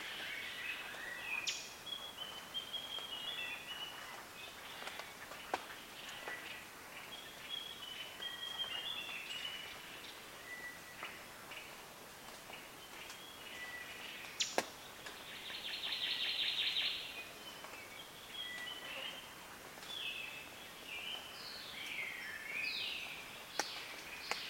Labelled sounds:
Evergreen Forest Warbler (Bradypterus lopezi)
- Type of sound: song